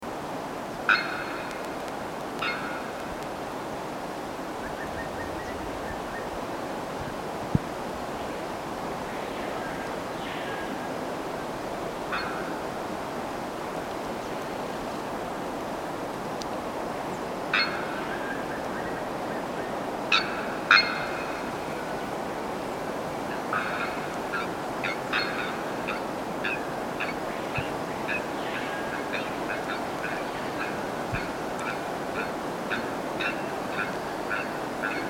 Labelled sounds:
Bearded Bellbird (Procnias averano)
- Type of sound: song
- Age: adult
- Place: Uiramutã, State of Roraima, Brazil
- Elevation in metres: 1600
- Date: 2019-12-11 07:00